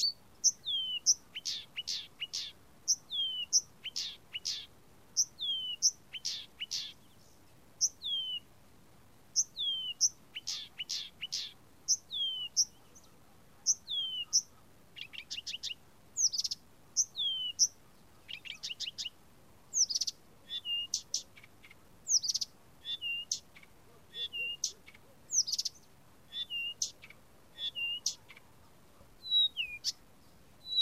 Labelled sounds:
Blyth's Reed Warbler (Acrocephalus dumetorum)
- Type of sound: song